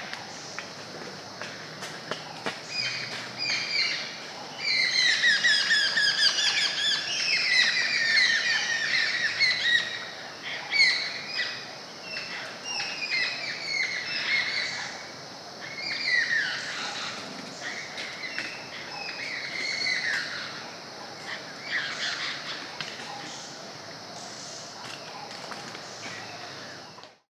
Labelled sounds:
Jungle Babbler (Argya striata)
- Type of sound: call